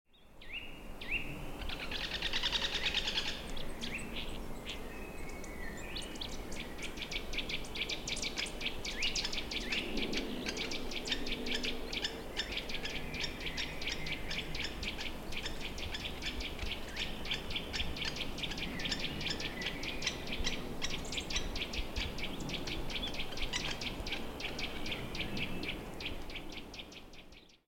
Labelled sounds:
Great Spotted Woodpecker (Dendrocopos major)
- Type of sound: call
- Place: Margencel, Jouvernex (Haute-Savoie), France
- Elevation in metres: 460
- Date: 2013-04-15